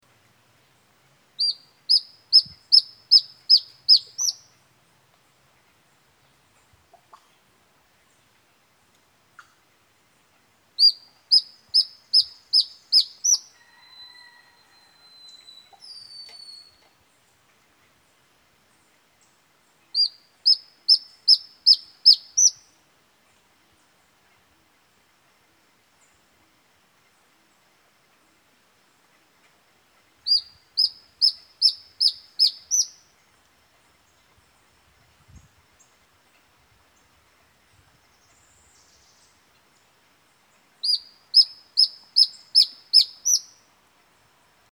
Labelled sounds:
Magdalena Antbird (Sipia palliata)
- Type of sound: song
- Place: RNA Arrierito Antioqueño, Anorí, Antioquia, Colombia
- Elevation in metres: 1800
- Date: 2014-03-05 08:30